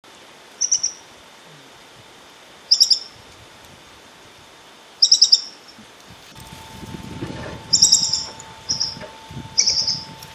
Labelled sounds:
Swallow-winged Puffbird (Chelidoptera tenebrosa)
- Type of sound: song
- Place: Aruanã - GO (near Aruanã), Aruanã, Goiás, Brazil
- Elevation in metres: 260
- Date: 2018-08-25 17:03